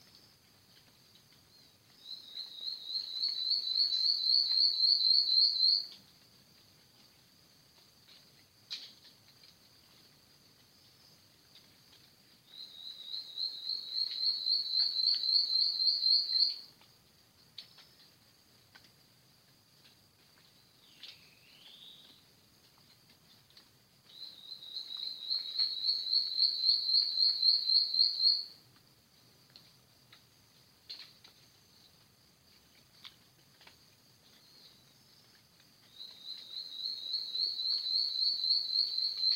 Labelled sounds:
Grey-bellied Antbird (Ammonastes pelzelni)
- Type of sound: song
- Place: Mitu, Vaupes, Colombia
- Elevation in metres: 170
- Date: 2014-10-04 06:00
- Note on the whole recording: Male in white-sand forest, without playback. Same individual as in XC202261